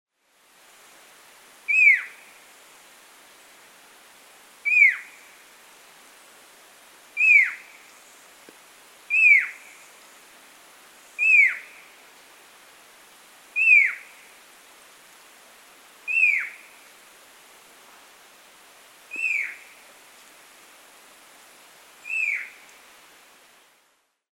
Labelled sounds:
Ocellated Tapaculo (Acropternis orthonyx)
- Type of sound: song
- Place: Finca Cortaderal, Santa Rosa de Cabal, Risaralda, Colombia
- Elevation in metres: 3100
- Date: 2023-07-16 12:30